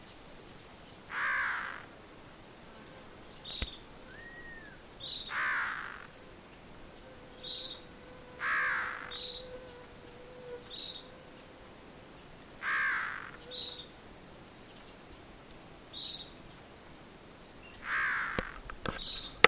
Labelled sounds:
Barred Antshrike (Thamnophilus doliatus)
- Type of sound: call
- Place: Camino Vigia Chico, Quintana Roo, Mexico
- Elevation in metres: 10
- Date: 2017-01-17 17:30